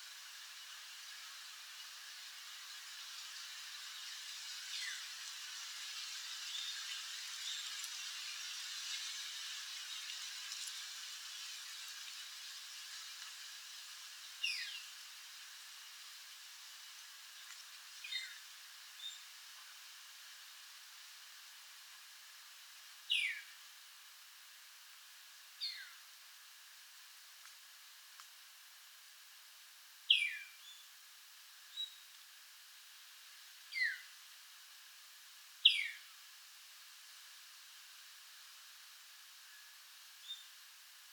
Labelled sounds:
Buff-throated Woodcreeper (Xiphorhynchus guttatus)